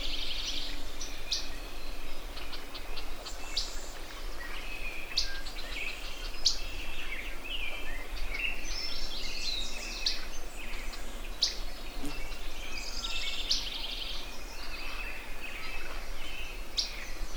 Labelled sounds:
Least Flycatcher (Empidonax minimus)
- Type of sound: call